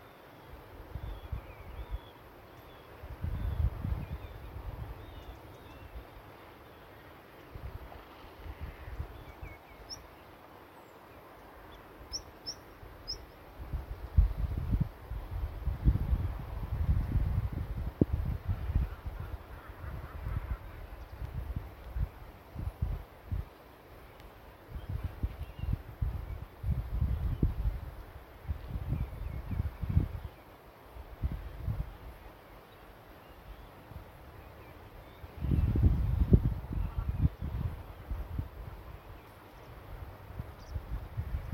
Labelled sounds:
Black Redstart (Phoenicurus ochruros)